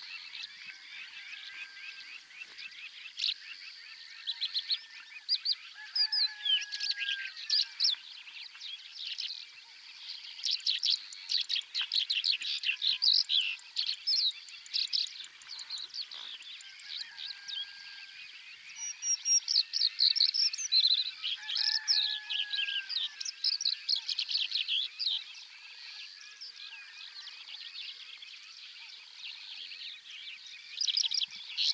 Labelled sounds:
Somali Short-toed Lark (Alaudala somalica)